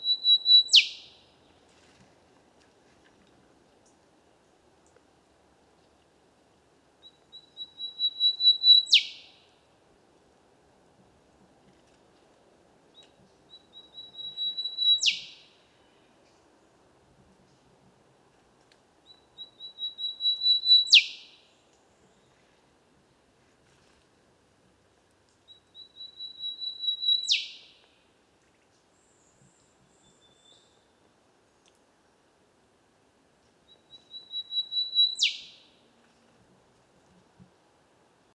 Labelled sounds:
Australian Golden Whistler (Pachycephala pectoralis)
- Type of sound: song